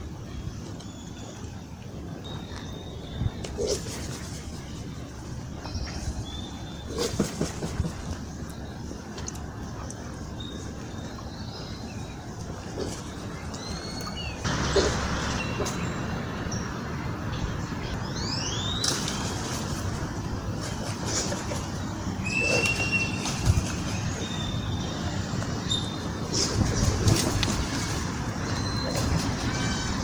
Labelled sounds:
Black Vulture (Coragyps atratus)
- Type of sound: alarm call
- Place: Costa del Este, near Panama City, Panama
- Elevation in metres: 0
- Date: 2020-05-19 07:56
- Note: I walked slowly along a bridge, flushing perched Black Vultures as I went. This recording captures the wing flaps and, possibly, some grunting calls of the vultures as they took flight. This includes cuts from about 1 minute of recording